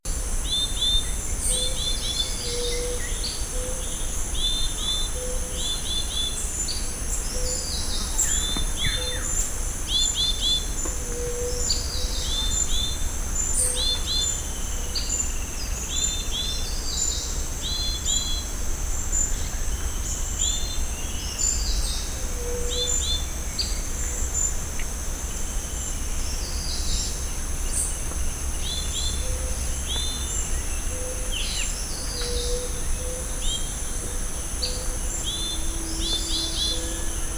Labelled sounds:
Yellow-crowned Euphonia (Euphonia luteicapilla)
- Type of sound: song
- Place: San Francisco Nature Reserve, Torti, Panama
- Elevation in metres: 320
- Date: 2017-06-07 07:16
- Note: Recording was normalized to -6dB